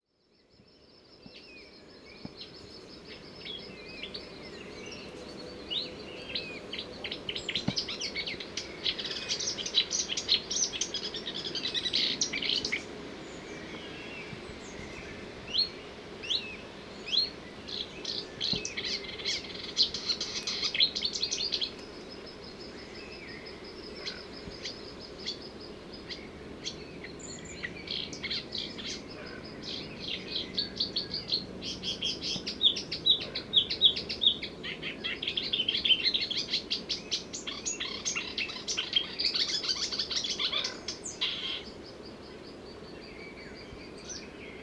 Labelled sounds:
Marsh Warbler (Acrocephalus palustris)
- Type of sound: song
- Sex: male
- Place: Lektorsstigen (near Stockholm), Stockholm Municipality, Stockholms län, Sweden
- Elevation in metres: 20
- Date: 2023-06-25 08:30